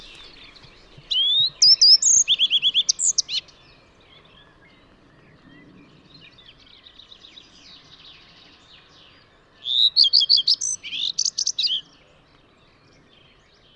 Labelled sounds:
Common Redstart (Phoenicurus phoenicurus)
- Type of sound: song
- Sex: male
- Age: adult
- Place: Neckartailfingen, Ziegelhalde, Stuttgart, Baden-Württemberg, Germany
- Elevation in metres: 320
- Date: 2023-04-30 8:00